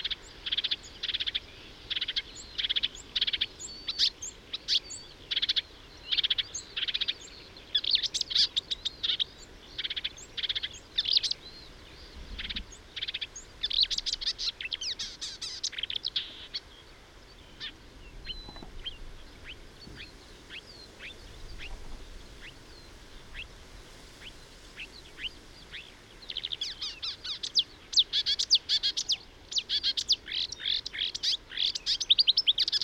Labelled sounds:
Marsh Warbler (Acrocephalus palustris)
- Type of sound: song